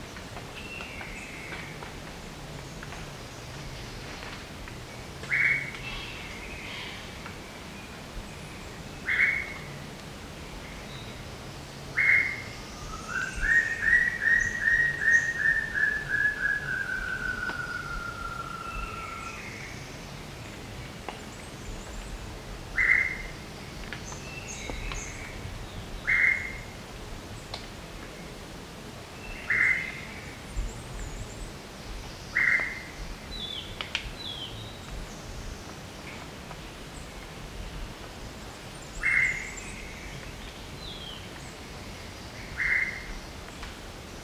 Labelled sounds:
Schwartz's Antthrush (Chamaeza turdina)
- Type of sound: call